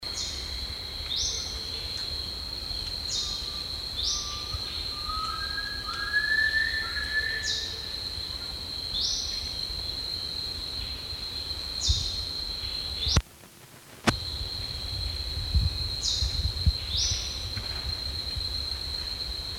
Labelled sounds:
Band-tailed Guan (Penelope argyrotis)
- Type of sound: song
- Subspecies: colombiana
- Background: Turdus flavipes (call), various unidentified (calls)
- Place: Magdalena: San Lorenzo ridge, Sierra Nevada de Santa Marta, Colombia
- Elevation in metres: 1800
- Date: 2007-02-08 05:45
- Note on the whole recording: Humid forest. Krabbe (2008) cut 1. Tape reference: A 21-49